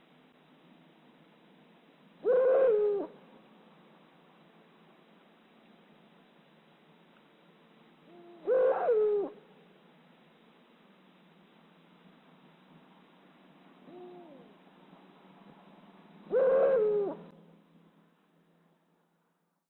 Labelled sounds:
Eurasian Eagle-Owl (Bubo bubo)